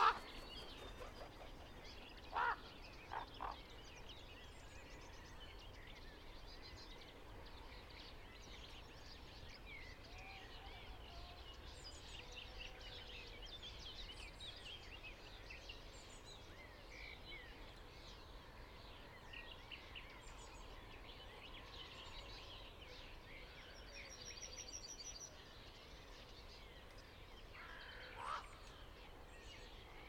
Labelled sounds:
Northern Raven (Corvus corax)
- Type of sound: call